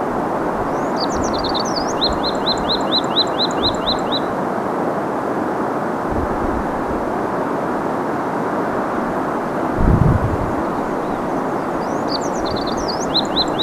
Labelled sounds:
Olive-backed Pipit (Anthus hodgsoni)
- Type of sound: song